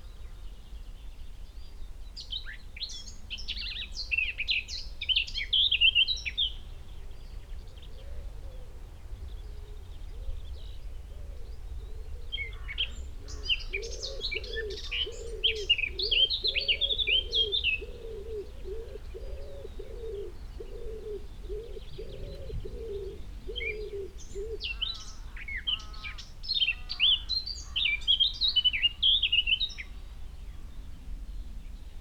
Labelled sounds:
Eurasian Blackcap (Sylvia atricapilla)
- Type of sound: song